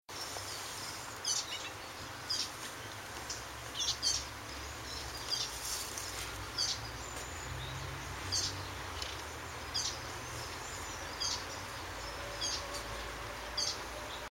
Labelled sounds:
Eurasian Blackcap (Sylvia atricapilla)
- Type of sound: call
- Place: Campeyraut (near Bordeaux), Gironde, Aquitaine, France
- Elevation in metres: 20